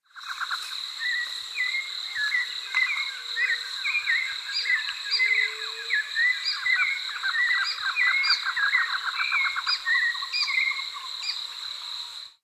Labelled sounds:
Hauxwell's Thrush (Turdus hauxwelli)
- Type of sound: song
- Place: Quebrada Upaquihua, San Martín, Peru
- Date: 2008-01-02 08:15